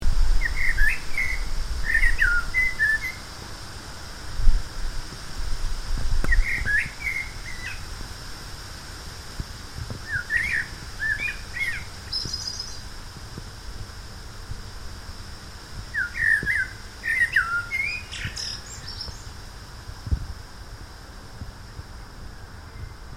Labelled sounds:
Common Blackbird (Turdus merula)
- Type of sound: song
- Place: Georg-August-Universität Göttingen, northern campus, faculty of forest sciences and ecology, Göttingen, Niedersachsen, Germany
- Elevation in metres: 200
- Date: 2018-05-18 07:00